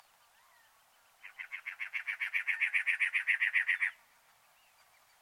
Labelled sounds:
Cactus Wren (Campylorhynchus brunneicapillus)
- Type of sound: song
- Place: Mesa, Maricopa County, Arizona, United States
- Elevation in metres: 600
- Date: 2015-04-21 06:20
- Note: Recorded with Sennheiser ME64 /K6 microphone on a Olympus LS-14 recorder. Removed Frequency Band 0 to 700